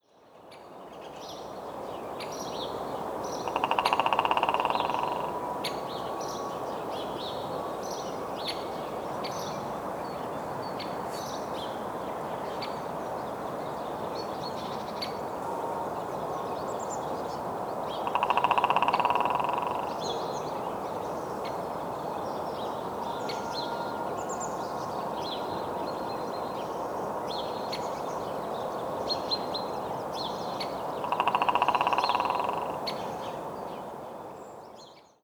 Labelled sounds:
White-backed Woodpecker (Dendrocopos leucotos)
- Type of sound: drumming
- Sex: male
- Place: Puotila, Helsinki, Uusimaa, Finland
- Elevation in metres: 10
- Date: 2020-03-31 07:30